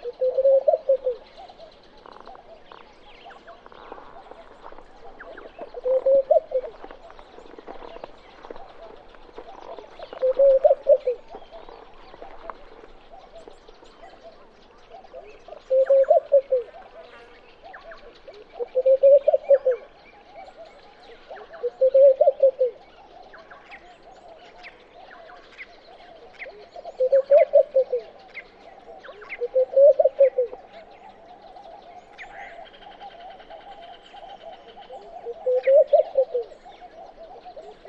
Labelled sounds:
Laughing Dove (Spilopelia senegalensis)
- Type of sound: song